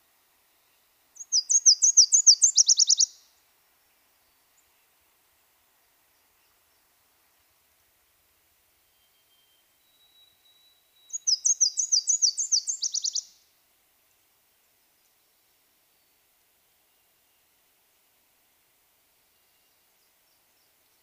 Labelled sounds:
Nashville Warbler (Leiothlypis ruficapilla)
- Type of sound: song